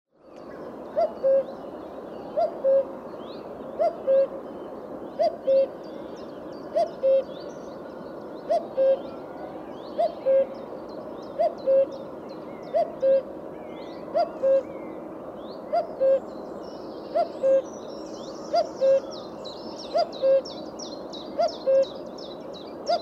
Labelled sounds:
Common Cuckoo (Cuculus canorus)
- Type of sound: song
- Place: Mechels Broek, Mechelen, Antwerpen, Belgium
- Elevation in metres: 0
- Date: 2020-04-16 09:00